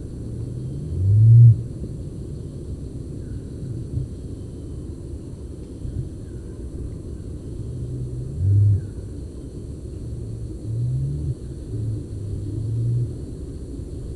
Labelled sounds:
Great Curassow (Crax rubra)
- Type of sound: booming